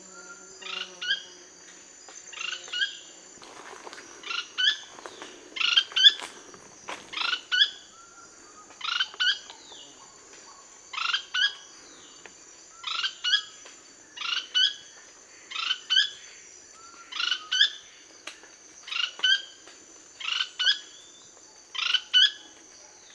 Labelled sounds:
Chestnut-throated Spinetail (Synallaxis cherriei)
- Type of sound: call